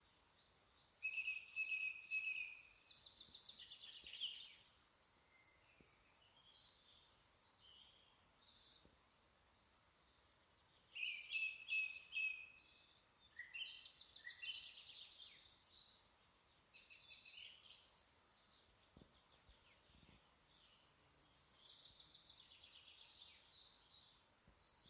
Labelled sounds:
Song Thrush (Turdus philomelos)
- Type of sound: song
- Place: San Giovanni in Fiore, Provincia di Cosenza, Calabria, Italy
- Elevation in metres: 1400
- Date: 2019-05-30 19:00